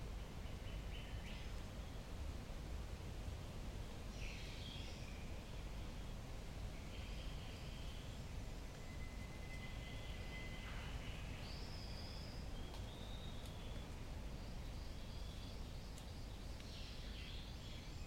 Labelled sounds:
Eastern Whipbird (Psophodes olivaceus)
- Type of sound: song